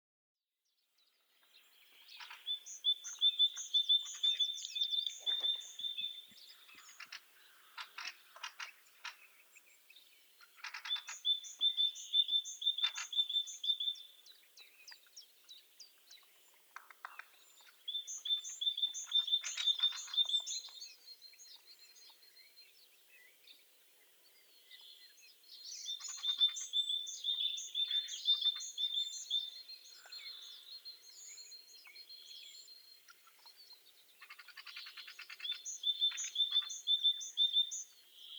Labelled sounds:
Great Tit (Parus major)
- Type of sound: song
- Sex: male
- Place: Helgøya, Ringsaker, Hedmark, Norway
- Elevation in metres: 280
- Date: 2016-04-26 07:10